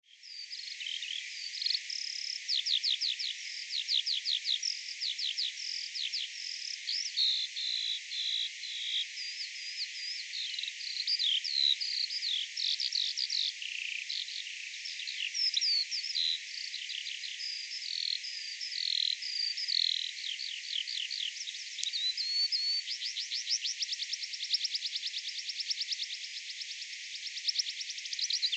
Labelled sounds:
Eurasian Skylark (Alauda arvensis)
- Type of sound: song
- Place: Ocean at Canora (near North Saanich), Capital, British Columbia, Canada
- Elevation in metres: 20
- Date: 2013-02-08 10:00